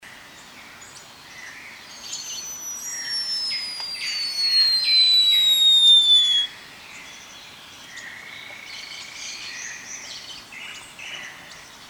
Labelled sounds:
Sharpbill (Oxyruncus cristatus)
- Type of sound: song
- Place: Boa Nova, BA - wet forest, Brazil
- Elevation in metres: 825
- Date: 2001-11-07 08:16
- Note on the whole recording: Humid forest. In the canopy